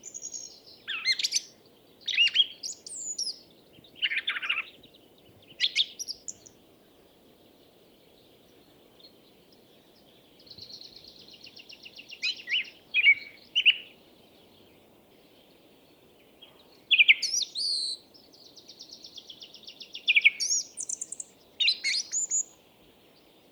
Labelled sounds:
Song Thrush (Turdus philomelos)
- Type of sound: song